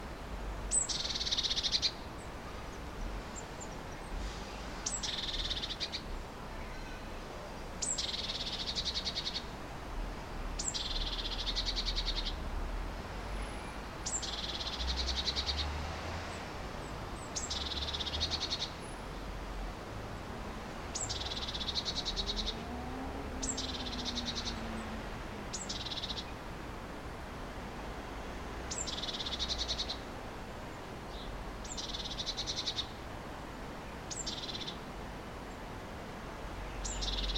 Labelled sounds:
Eurasian Blue Tit (Cyanistes caeruleus)
- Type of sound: call
- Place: Great Britain (near Wallington), Greater London, England, United Kingdom
- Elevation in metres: 80
- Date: 2020-10-02 07:30
- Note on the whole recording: Slightly modified with High Pass Filter and amplified. Recorded early morning using Tascam DR-05x recorder and a Depusheng Shotgun Microphone from my suburban, South London garden